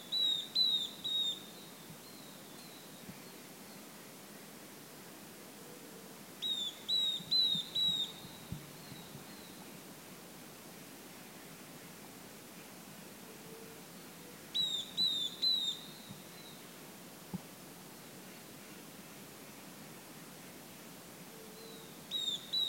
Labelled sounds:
Southern Beardless Tyrannulet (Camptostoma obsoletum)
- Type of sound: song